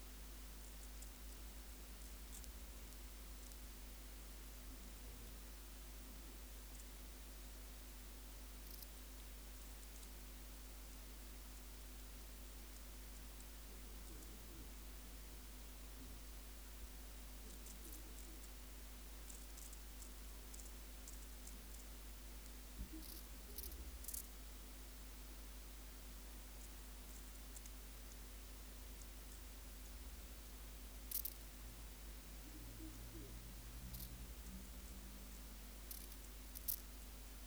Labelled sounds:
Chorthippus karelini
- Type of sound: courtship song
- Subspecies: bruttius
- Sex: male
- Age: adult
- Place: Calabria, Lago Ampollino, Cantoniera Berberano, Italy
- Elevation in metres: 1280
- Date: 1997-09-05 21:15
- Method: studio recording
- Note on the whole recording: Courtship song, specimen 1 with female, 25°C, Individual: 1+f, mic, balts, setting:10, social: mf